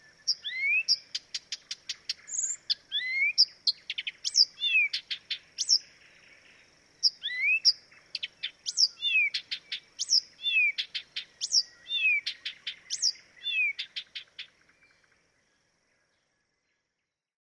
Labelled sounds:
Blyth's Reed Warbler (Acrocephalus dumetorum)
- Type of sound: song